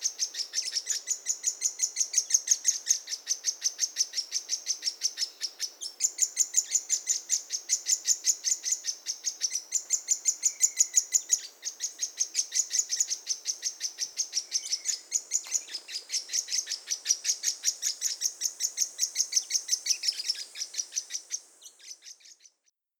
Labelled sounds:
Checker-throated Stipplethroat (Epinecrophylla fulviventris)
- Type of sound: call